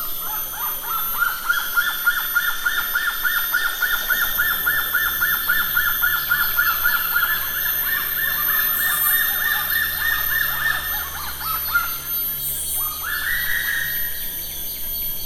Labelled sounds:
Bushy-crested Hornbill (Anorrhinus galeritus)
- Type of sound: call